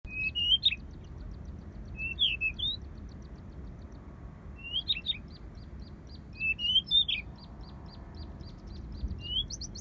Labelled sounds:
Cape Robin-Chat (Cossypha caffra)
- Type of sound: call, song
- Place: Cape Point, Cape Town, Western Cape, South Africa
- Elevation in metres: 130
- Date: 2018-07-07 11:40
- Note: Single bird calling from small shrub. Recording not modified